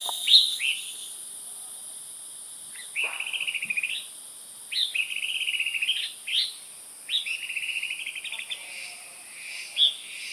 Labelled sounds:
Horsfield's Babbler (Malacocincla sepiaria)
- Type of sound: alarm call
- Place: Gede Pangrango National Park, West Java Province, Java, Indonesia
- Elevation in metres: 1900
- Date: 2009-08-20 17:28